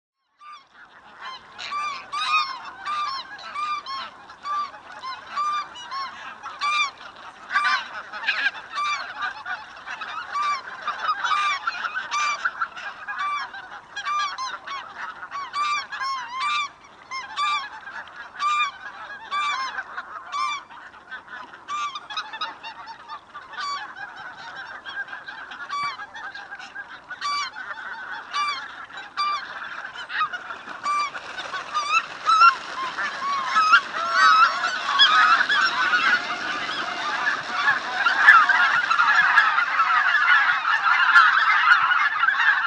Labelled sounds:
Greater White-fronted Goose (Anser albifrons)
- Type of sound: call
- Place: Hengstdijk, Hulst, Zeeland, Netherlands
- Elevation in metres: 0
- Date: 2019-12-29 13:30